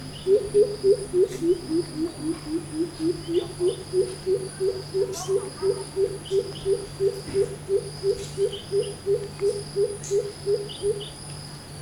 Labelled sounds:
Greater Coucal (Centropus sinensis)
- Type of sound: song
- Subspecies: intermedius
- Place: Song Phi Nong, Kaeng Krachan District, Phetchaburi, Thailand
- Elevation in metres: 110
- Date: 2022-01-29 18:00